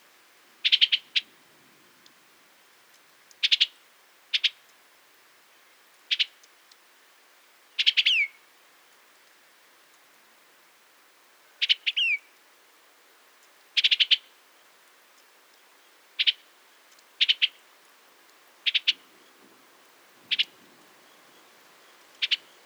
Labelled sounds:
Eastern Bluebird (Sialia sialis)
- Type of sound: call